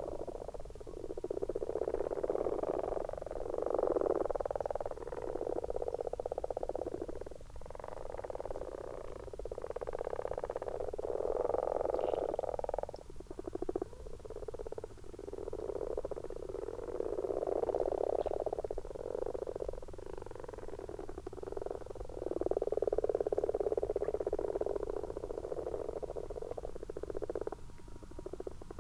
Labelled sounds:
Common Frog (Rana temporaria)
- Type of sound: advertisement call